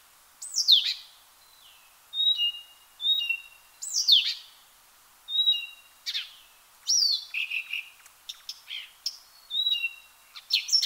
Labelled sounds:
Blyth's Reed Warbler (Acrocephalus dumetorum)